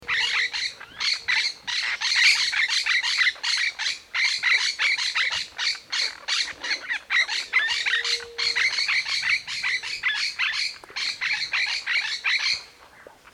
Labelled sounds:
Monk Parakeet (Myiopsitta monachus)
- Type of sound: song
- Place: Pousada Piuval, Transpantaneira km 12, Poconé, MT, Brazil
- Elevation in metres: 120
- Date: 2020-11-04 08:00